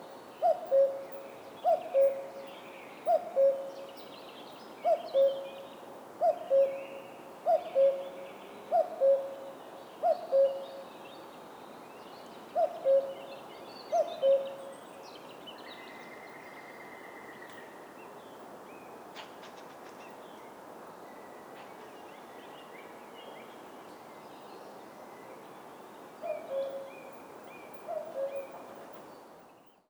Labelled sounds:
Common Cuckoo (Cuculus canorus)
- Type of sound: song